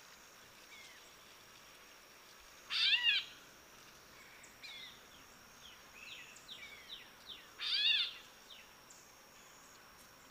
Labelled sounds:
Grey Catbird (Dumetella carolinensis)